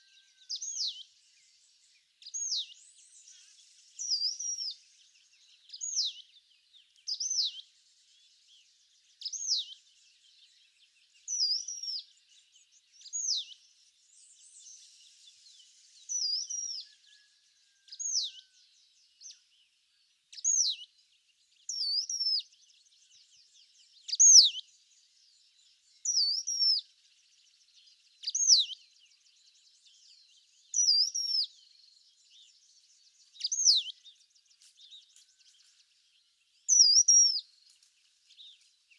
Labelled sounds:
Greenish Elaenia (Myiopagis viridicata)
- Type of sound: dawn song